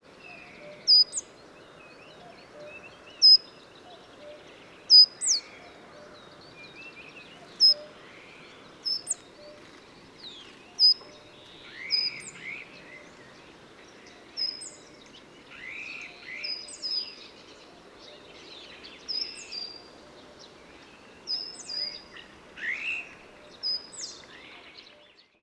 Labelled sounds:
Coal Tit (Periparus ater)
- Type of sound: call
- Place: Medina, Avila Province, Spain
- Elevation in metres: 750
- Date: 2013-03-28 09:46